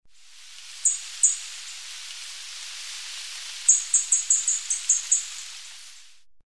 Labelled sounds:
Slate-throated Whitestart (Myioborus miniatus)
- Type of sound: flight call
- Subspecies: ballux
- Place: Pichincha: Mindo area, Ecuador
- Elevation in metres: 1600